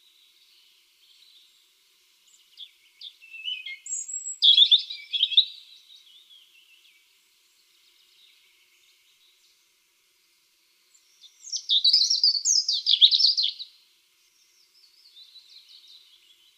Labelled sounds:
European Robin (Erithacus rubecula)
- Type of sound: Song